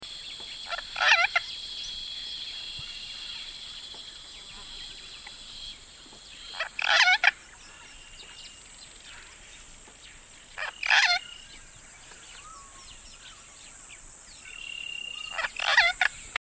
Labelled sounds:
Burchell's Starling (Lamprotornis australis)
- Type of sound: call
- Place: Mahango Game Park, Namibia
- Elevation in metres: 1000
- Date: 2009-11-20 11:59